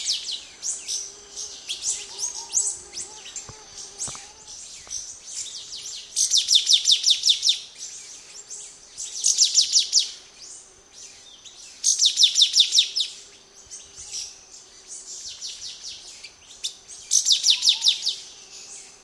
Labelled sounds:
Yellow-green Grosbeak (Caryothraustes canadensis)
- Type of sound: call